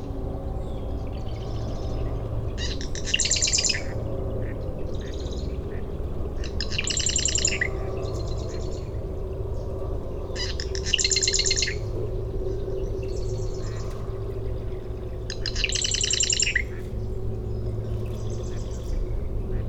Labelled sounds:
Marsh Wren (Cistothorus palustris)